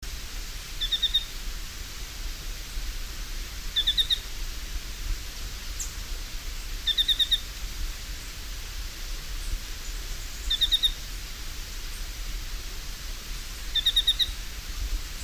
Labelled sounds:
Mouse-colored Tapaculo (Scytalopus speluncae)
- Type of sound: alarm call
- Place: RPPN Prima Luna, Nova Trento, Santa Catarina, Brazil
- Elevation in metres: 350
- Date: 2010-02-28 13:00